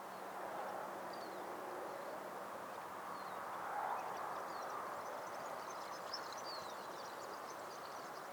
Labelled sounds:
Eurasian Siskin (Spinus spinus)
- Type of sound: call
- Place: Santa Maria (near Tavira), Tavira, Faro, Portugal
- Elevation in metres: 0
- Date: 2019-12-04 12:24